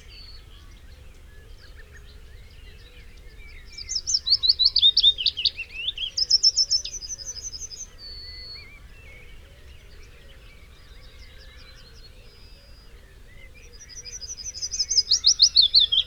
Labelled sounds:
Willow Warbler (Phylloscopus trochilus)
- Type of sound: song